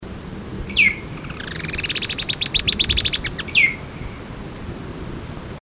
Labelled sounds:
Stout-billed Cinclodes (Cinclodes excelsior)
- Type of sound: song
- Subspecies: excelsior
- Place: Tungurahua: 1 km SE Lag. del Tambo, Cordillera de los Llanganates, Ecuador
- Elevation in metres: 3700
- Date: 1992-05-04 08:30